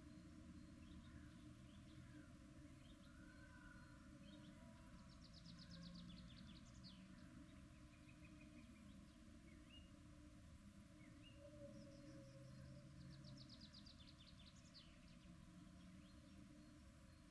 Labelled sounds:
Song Thrush (Turdus philomelos)
- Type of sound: song